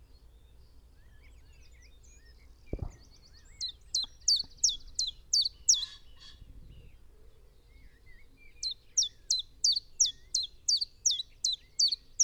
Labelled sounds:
Common Chiffchaff (Phylloscopus collybita)
- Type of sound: song